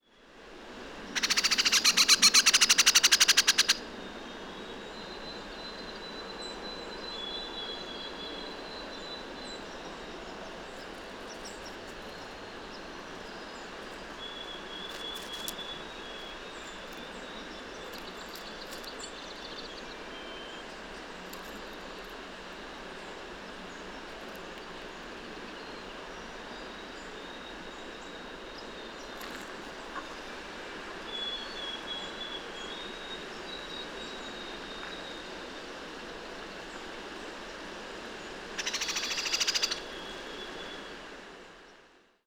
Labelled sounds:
Brown-headed Cowbird (Molothrus ater)
- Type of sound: call
- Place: Salford Township (near Telford), Montgomery County, Pennsylvania, United States
- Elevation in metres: 90
- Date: 2020-04-15 08:56